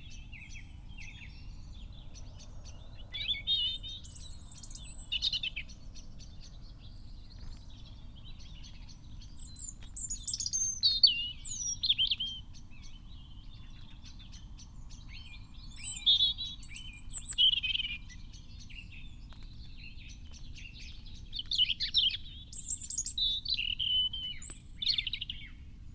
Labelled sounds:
European Robin (Erithacus rubecula)
- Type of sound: song